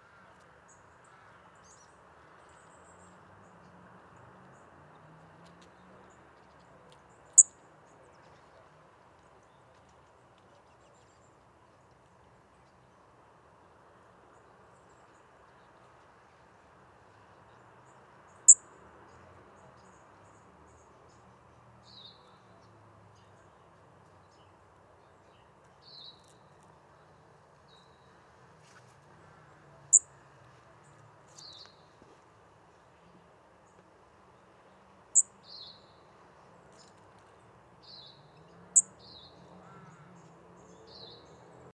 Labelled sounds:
Tasmanian Scrubwren (Sericornis humilis)
- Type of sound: call